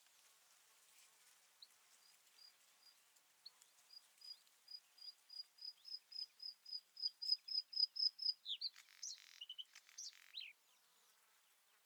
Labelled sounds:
Bluethroat (Luscinia svecica)
- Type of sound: song